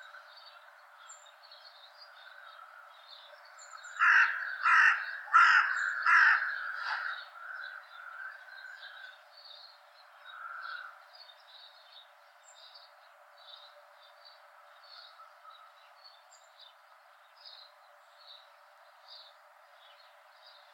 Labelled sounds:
Carrion Crow (Corvus corone)
- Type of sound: call